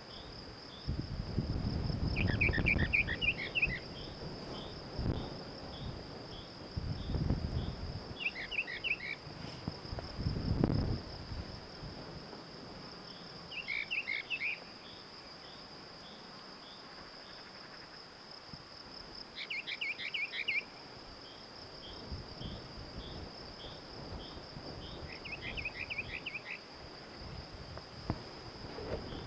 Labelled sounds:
Western Orphean Warbler (Curruca hortensis)
- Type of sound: song